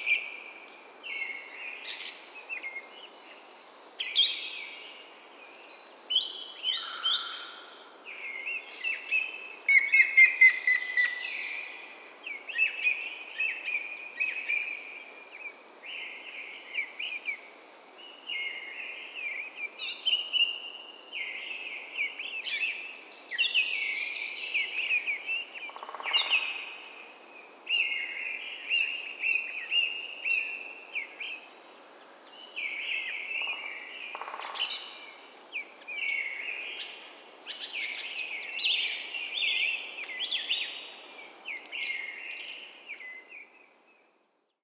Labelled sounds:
Grey-headed Woodpecker (Picus canus)
- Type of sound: song